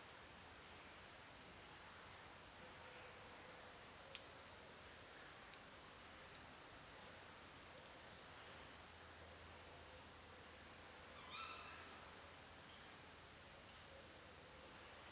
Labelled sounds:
Tawny Owl (Strix aluco)